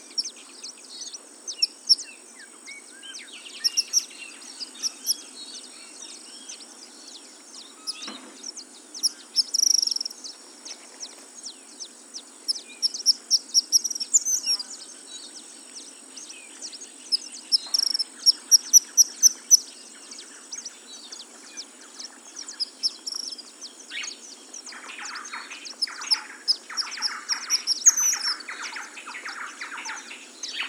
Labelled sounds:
White-throated Kingbird (Tyrannus albogularis)